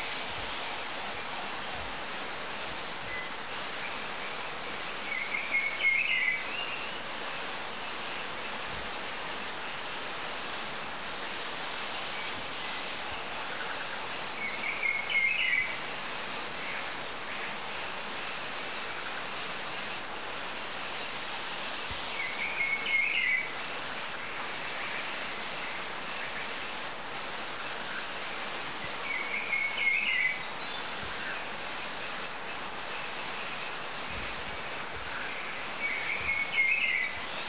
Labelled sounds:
Dapple-throat (Arcanator orostruthus)
- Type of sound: song